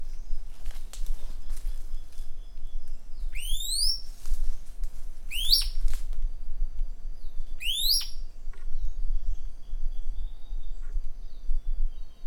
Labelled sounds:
Chestnut-capped Piha (Lipaugus weberi)
- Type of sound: song
- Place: RNA Arrierito Antioqueño, Anorí, Antioquia, Colombia
- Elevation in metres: 1800
- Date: 2017-04-06 10:30